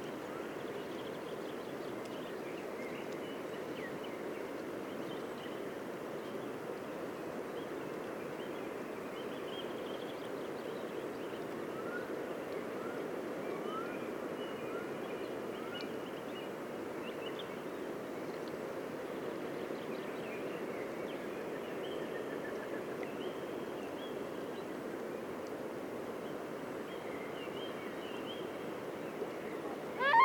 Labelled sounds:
Black-throated Loon (Gavia arctica)